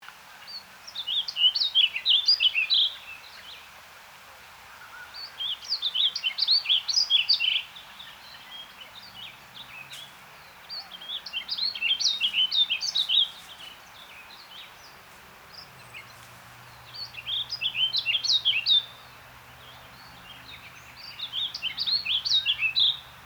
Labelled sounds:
Warbling Vireo (Vireo gilvus)
- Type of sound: song
- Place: Rancho San Rafael, Washoe County, Reno, Nevada, United States
- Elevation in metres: 1400
- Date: 2020-06-14 12:00